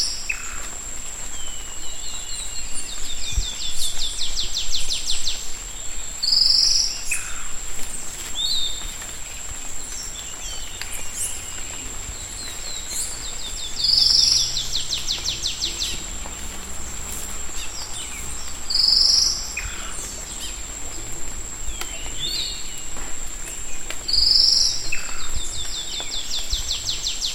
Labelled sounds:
Bay Wren (Cantorchilus nigricapillus)